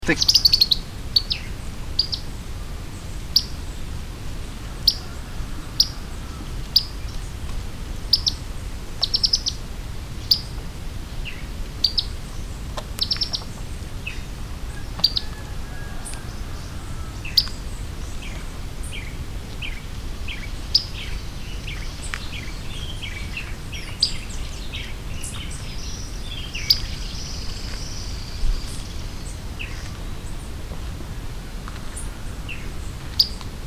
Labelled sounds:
Snowy-throated Kingbird (Tyrannus niveigularis)
- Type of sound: call?
- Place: Bosque de Pómac, north of Chiclayo, Lambayeque, Peru
- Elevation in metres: 200
- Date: 2008-08-01 7:30